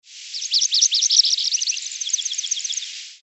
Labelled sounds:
Ochre-breasted Pipit (Anthus nattereri)
- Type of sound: song
- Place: Estancia San Juan Poriahu, Corrientes, Argentina
- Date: 1998-01-15